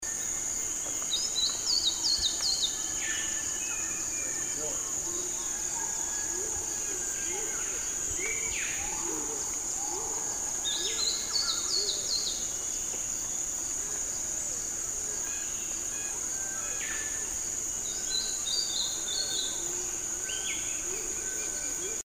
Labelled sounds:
Yellow-bellied Longbill (Toxorhamphus novaeguineae)
- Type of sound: song?
- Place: near Kiunga on Boys Town Road, Papua New Guinea
- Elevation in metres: 170
- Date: 2009-08-14 09:00